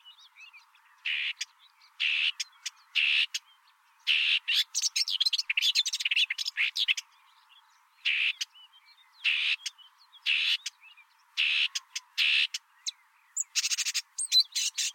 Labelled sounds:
Marsh Warbler (Acrocephalus palustris)
- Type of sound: song